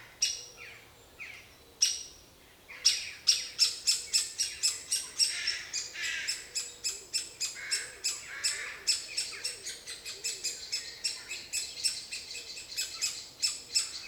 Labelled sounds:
Great Spotted Woodpecker (Dendrocopos major)